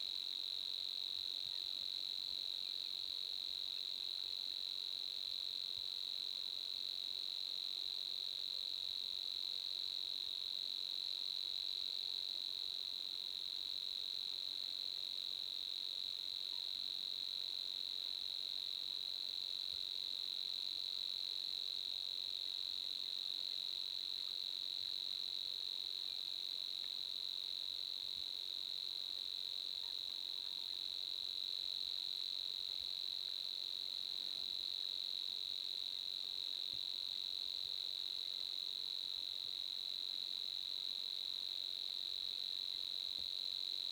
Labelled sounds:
Savi's Warbler (Locustella luscinioides)
- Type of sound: song